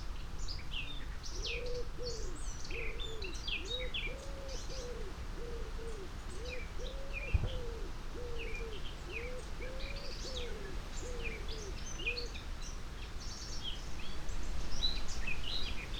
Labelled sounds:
Eurasian Blackcap (Sylvia atricapilla)